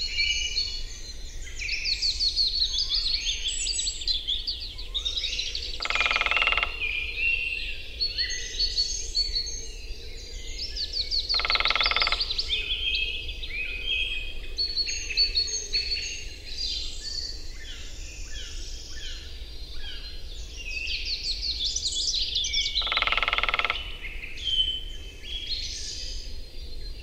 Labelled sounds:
Lesser Spotted Woodpecker (Dryobates minor)
- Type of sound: drumming